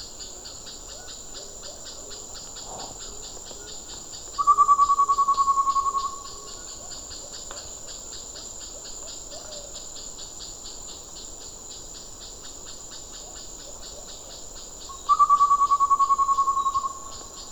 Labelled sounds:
Amazonian Pygmy Owl (Glaucidium hardyi)
- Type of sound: song